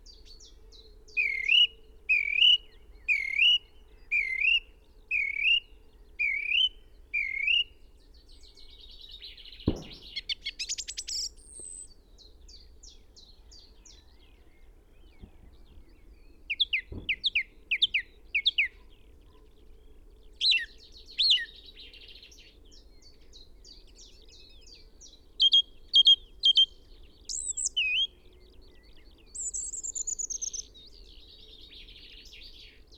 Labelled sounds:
Song Thrush (Turdus philomelos)
- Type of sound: call